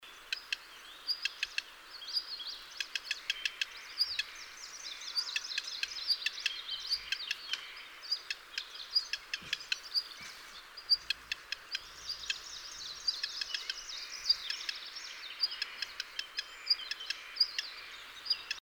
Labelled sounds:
Black Redstart (Phoenicurus ochruros)
- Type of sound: alarm call
- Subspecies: phoenicuroides
- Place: Ongudaysky District, Altay, Russian Federation
- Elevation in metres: 1500
- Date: 2010-06-24 05:30